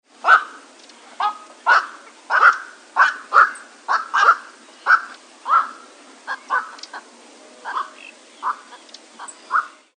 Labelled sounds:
Black-crowned Night Heron (Nycticorax nycticorax)
- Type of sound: call
- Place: Saladillo, Buenos Aires, Argentina